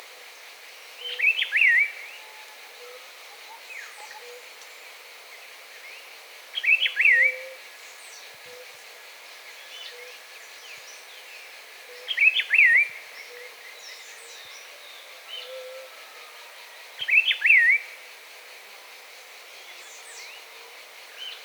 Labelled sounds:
Rufous-browed Peppershrike (Cyclarhis gujanensis)
- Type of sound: song
- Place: Mana Dulce, Cundinamarca, Colombia
- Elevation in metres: 380
- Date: 2020-03-22 10:00